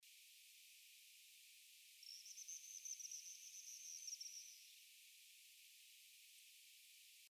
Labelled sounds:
Andean Swift (Aeronautes andecolus)
- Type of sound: flight call
- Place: Yavi, Yavi, Jujuy, Argentina
- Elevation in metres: 3400
- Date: 2017-07-06 16:30